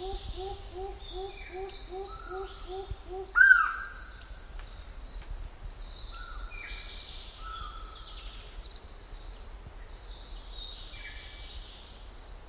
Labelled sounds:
Lemon Dove (Columba larvata)
- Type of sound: song